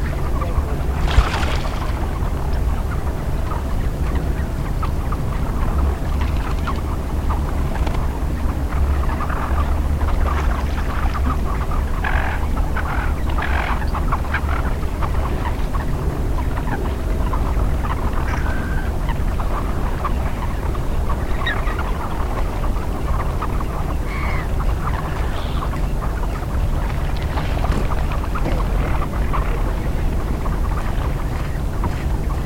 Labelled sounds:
Tufted Duck (Aythya fuligula)
- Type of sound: call